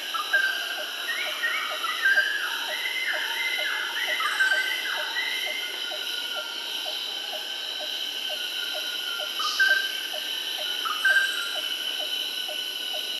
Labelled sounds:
Greater Racket-tailed Drongo (Dicrurus paradiseus)
- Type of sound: song